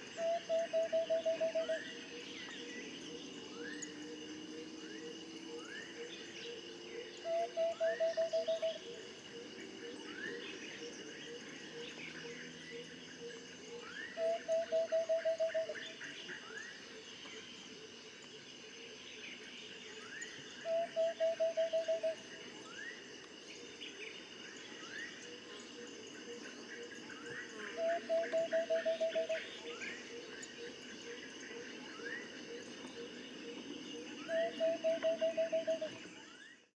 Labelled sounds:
Yellow-spotted Barbet (Buccanodon duchaillui)
- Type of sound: song